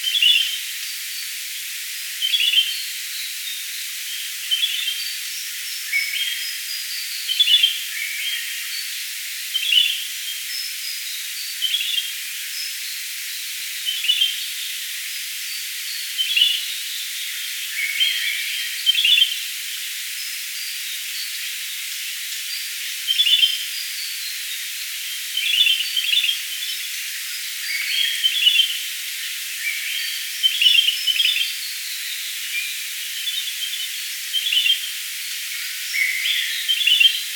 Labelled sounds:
Dapple-throat (Arcanator orostruthus)
- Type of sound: song